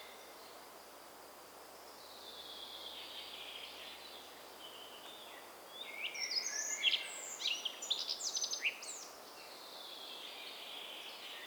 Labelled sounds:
Common Redstart (Phoenicurus phoenicurus)
- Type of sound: song